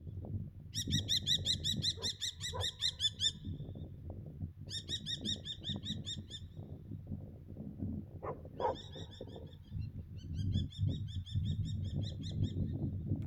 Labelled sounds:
Common Kestrel (Falco tinnunculus)
- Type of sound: flight call
- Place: Yu Shu Zang Zu Zi Zhi Zhou, Qing Hai Sheng, China
- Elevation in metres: 4300
- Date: 2023-06-23 11:07